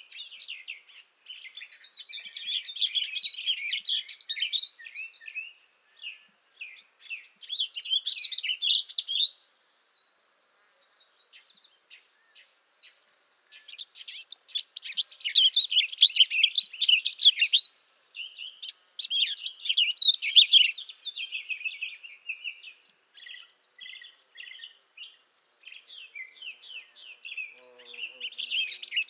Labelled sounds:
Warbling Vireo (Vireo gilvus)
- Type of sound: song